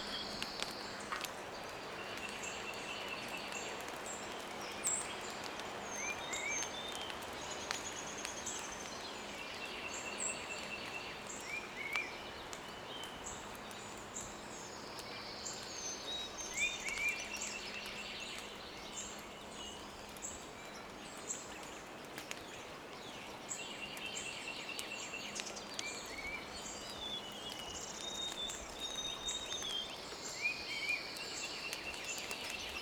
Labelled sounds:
White-throated Sparrow (Zonotrichia albicollis)
- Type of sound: song